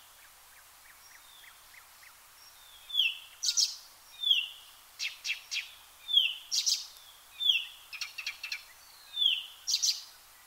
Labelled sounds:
Blyth's Reed Warbler (Acrocephalus dumetorum)